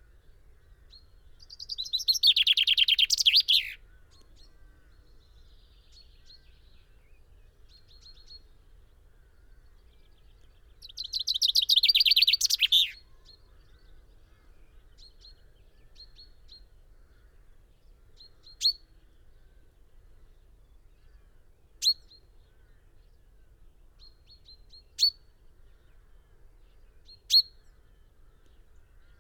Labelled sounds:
Common Chaffinch (Fringilla coelebs)
- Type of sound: song